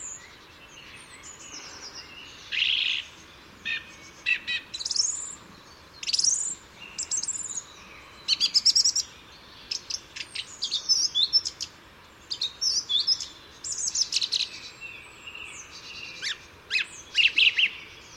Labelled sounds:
Song Thrush (Turdus philomelos)
- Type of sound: song